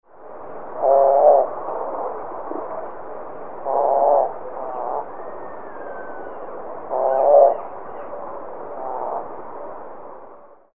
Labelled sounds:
Spot-winged Pigeon (Patagioenas maculosa)
- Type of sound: song
- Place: Saladillo-La Rinconada, Buenos Aires, Argentina
- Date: 2007-06-18